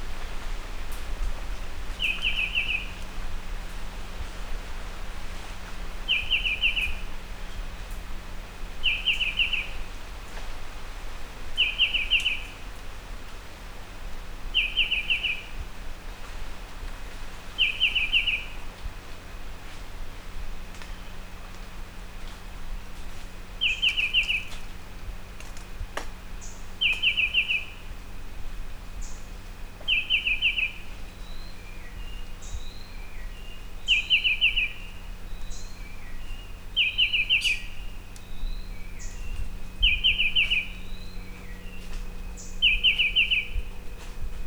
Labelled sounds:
Green Shrike-Vireo (Vireolanius pulchellus)
- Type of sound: song
- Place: Chan Chich lodge, Belize
- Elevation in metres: 140
- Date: 2019-03-06 11:11